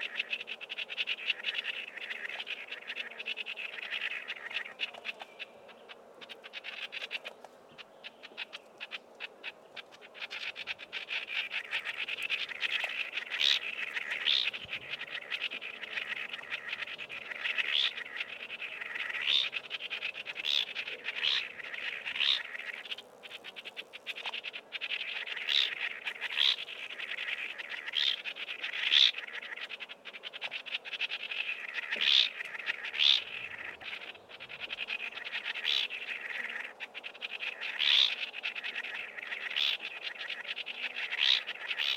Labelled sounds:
Cape Batis (Batis capensis)
- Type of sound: call